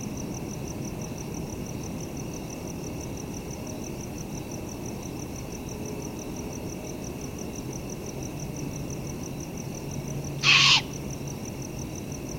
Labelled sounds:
Great Horned Owl (Bubo virginianus)
- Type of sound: begging call